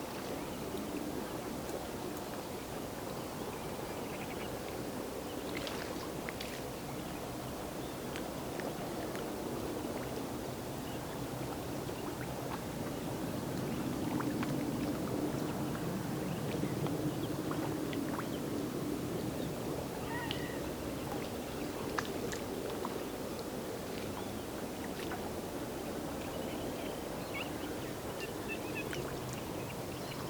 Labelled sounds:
Paddyfield Warbler (Acrocephalus agricola)
- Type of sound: song